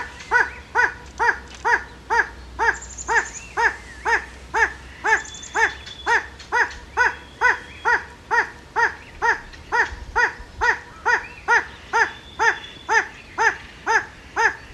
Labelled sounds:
Satyr Tragopan (Tragopan satyra)